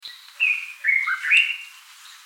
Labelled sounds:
Dark-capped Bulbul (Pycnonotus tricolor)
- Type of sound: song
- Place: Dlinza Forest Nature Reserve, Kwazulu-Natal, South Africa
- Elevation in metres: 550
- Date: 2018-12-29 7:03